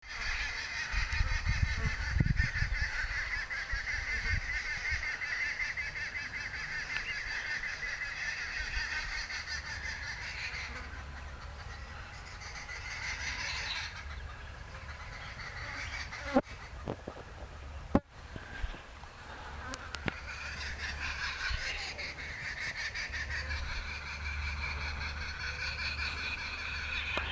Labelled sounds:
Arrow-marked Babbler (Turdoides jardineii)
- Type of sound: call
- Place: Roodeplaatdam NR, Pretoria, Gauteng, South Africa
- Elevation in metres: 1200
- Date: 2018-11-22 09:00